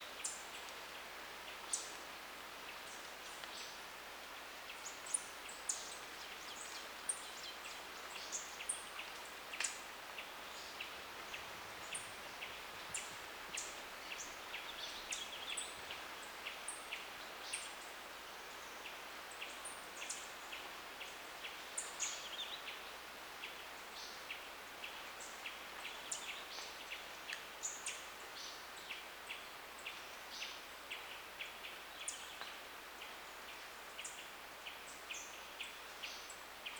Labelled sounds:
Ashy-throated Bush Tanager (Chlorospingus canigularis)
- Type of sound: call
- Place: Parque Regional Barbas-Bremen, Filandia, Quindio. Sector Bremen-La Popa, Colombia
- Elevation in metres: 1800
- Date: 2007-12-01 14:00
- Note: Ref OHM10B 0001